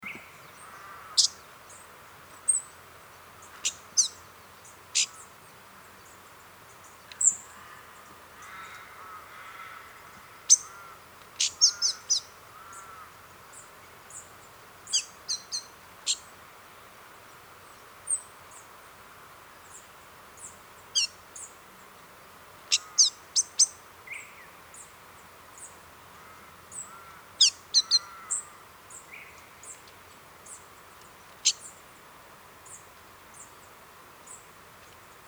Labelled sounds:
Tasmanian Thornbill (Acanthiza ewingii)
- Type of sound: call
- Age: adult
- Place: Eugenana, Devonport City Council, Tasmania, Australia
- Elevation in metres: 30
- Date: 2020-06-11 09:30